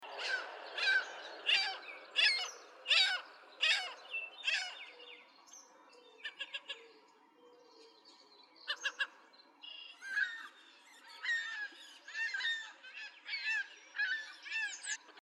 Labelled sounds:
Ring-billed Gull (Larus delawarensis)
- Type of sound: call
- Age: adult
- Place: Tawas Point State Park (near East Tawas), Iosco County, Michigan, United States
- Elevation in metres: 180
- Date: 2023-05-19 06:05
- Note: intervals shortened several times